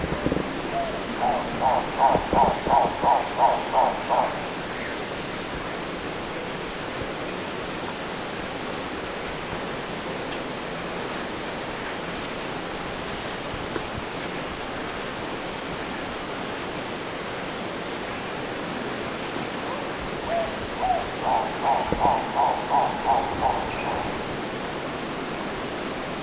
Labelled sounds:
Livingstone's Turaco (Tauraco livingstonii)
- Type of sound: song
- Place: Chita Forest, southern Udzungwa Scarp (btw Funo and Suni camps), Tanzania
- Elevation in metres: 1423
- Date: 2019-07-09 10:21